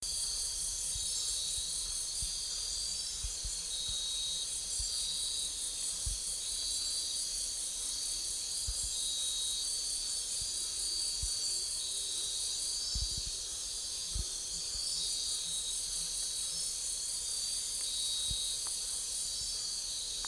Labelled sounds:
Sclater's Crowned Pigeon (Goura sclaterii)
- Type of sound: song
- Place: Kali Muyu river, Boven Digoel, Papua, Indonesia
- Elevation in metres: 50
- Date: 2012-10-08 18:05